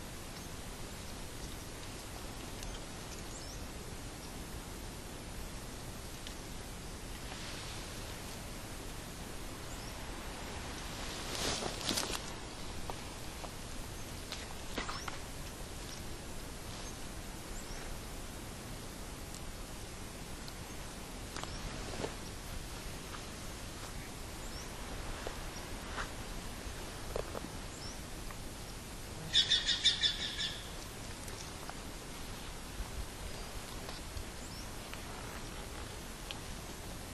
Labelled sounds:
Steller's Jay (Cyanocitta stelleri)
- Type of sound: call